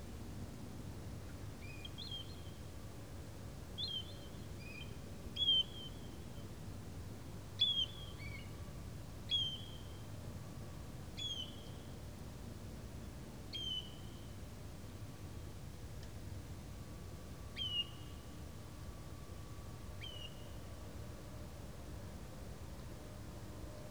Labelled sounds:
European Golden Plover (Pluvialis apricaria)
- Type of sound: flight call, nocturnal flight call
- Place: Arrondissement de la Rochelle (near Saint-Xandre), Charente-Maritime, Nouvelle-Aquitaine, France
- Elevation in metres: 20
- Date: 2024-01-30 01:07